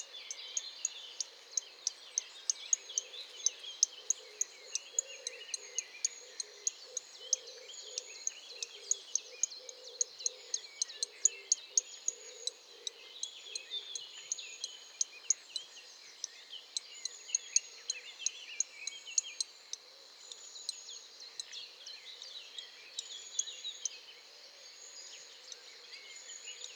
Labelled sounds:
Common Grasshopper Warbler (Locustella naevia)